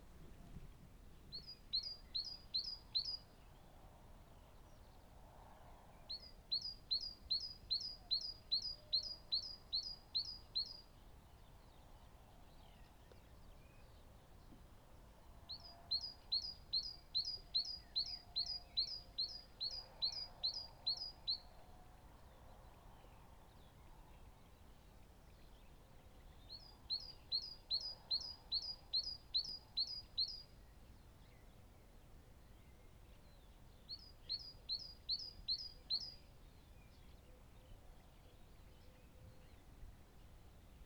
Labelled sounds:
Great Tit (Parus major)
- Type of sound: call
- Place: Gmina Kościan (near Wyskoć), Powiat kościański, Wielkopolskie, Poland
- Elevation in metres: 80
- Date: 2020-06-22 05:10